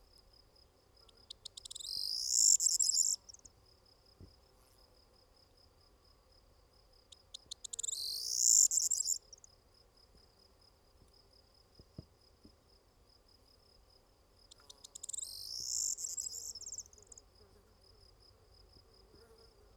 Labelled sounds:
Corn Bunting (Emberiza calandra)